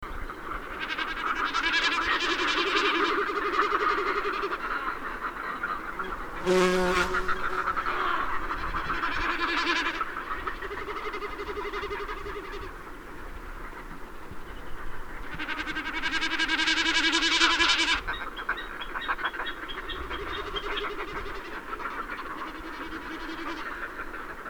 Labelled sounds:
Common Snipe (Gallinago gallinago)
- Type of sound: parade en vol
- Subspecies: faeroeensis
- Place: Northeast, Iceland
- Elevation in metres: 60
- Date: 1996-06-07